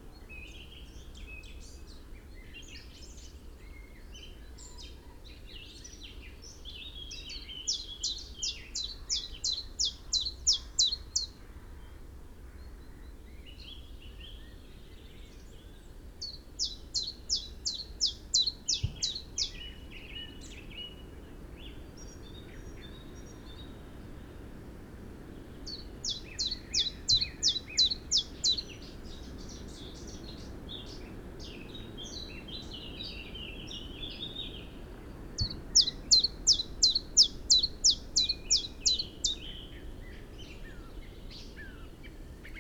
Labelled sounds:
Common Chiffchaff (Phylloscopus collybita)
- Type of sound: song